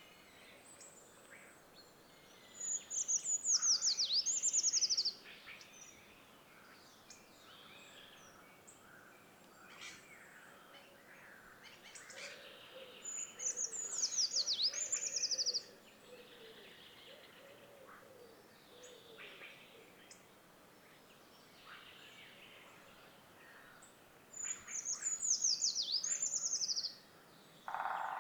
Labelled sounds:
Eurasian Treecreeper (Certhia familiaris)
- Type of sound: song